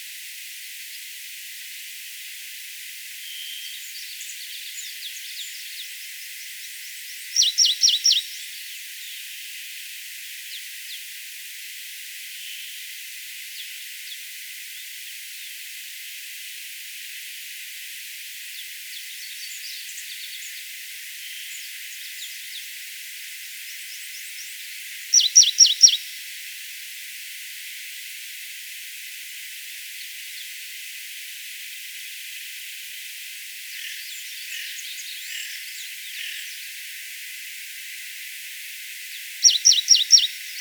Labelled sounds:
Dusky Warbler (Phylloscopus fuscatus)
- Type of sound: song